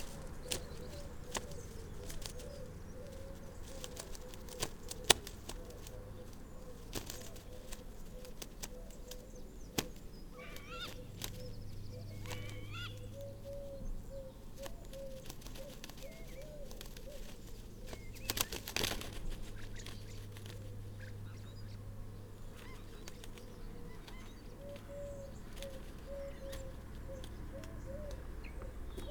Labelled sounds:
Eurasian Collared Dove (Streptopelia decaocto)
- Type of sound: call
- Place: Ryedale District (near Helperthorpe), North Yorkshire, England, United Kingdom
- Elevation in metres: 80
- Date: 2017-08-30 09:17
- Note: Collared dove wing beats ... not filtered ... parabolic ... background noise ... don't know if this is territorial or affection ... anyhow ... a pair of birds involved in plenty of whacking